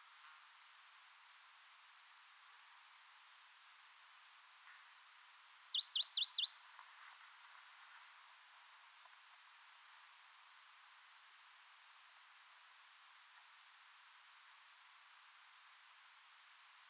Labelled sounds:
Dusky Warbler (Phylloscopus fuscatus)
- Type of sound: song